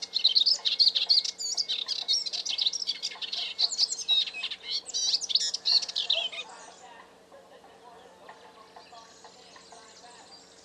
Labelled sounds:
Melodious Warbler (Hippolais polyglotta)
- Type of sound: song
- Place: Šimuni, Općina Pag, Zadarska županija, Croatia
- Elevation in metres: 20
- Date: 2016-05-31 06:30